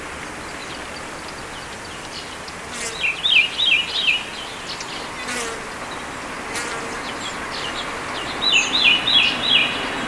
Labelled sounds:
Eurasian Blackcap (Sylvia atricapilla)
- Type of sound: song
- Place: Serra de Tramuntana (near Escorca), Illes Balears, Illes Balears, Spain
- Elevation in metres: 600
- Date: 2018-07-22 13:42
- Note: From the opposite side of the dam. Forested area near bare rock area